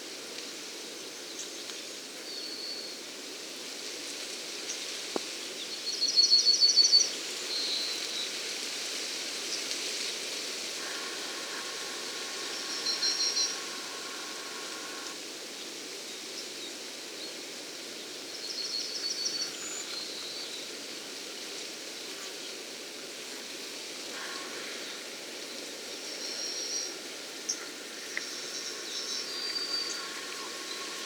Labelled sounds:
Pine Bunting (Emberiza leucocephalos)